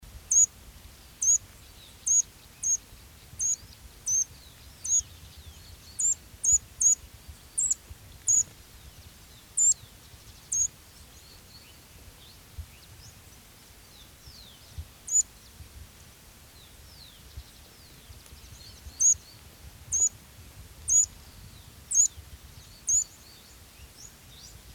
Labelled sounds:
Brown-capped Tit-Spinetail (Leptasthenura fuliginiceps)
- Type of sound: call
- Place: Salta: Finca El Candado, Argentina
- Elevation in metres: 2920
- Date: 2012-11-11 07:50
- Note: From one or both of 2 birds foraging together. Bushy canyon